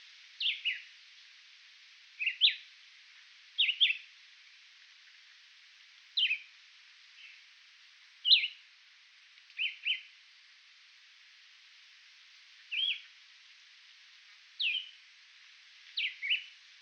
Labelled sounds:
Yucatan Vireo (Vireo magister)
- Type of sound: song
- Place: San Miguel, Cozumel, Quintana Roo, Mexico
- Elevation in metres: 10
- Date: 2016-08-11 16:00